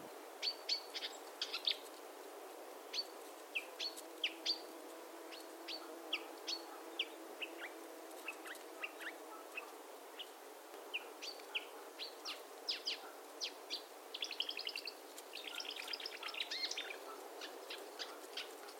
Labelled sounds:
Marsh Warbler (Acrocephalus palustris)
- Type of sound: song
- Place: Shetland Islands, Scotland, United Kingdom
- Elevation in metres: 20
- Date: 2014-05-28 13:00